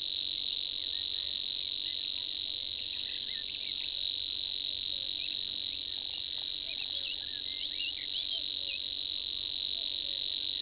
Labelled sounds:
Savi's Warbler (Locustella luscinioides)
- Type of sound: song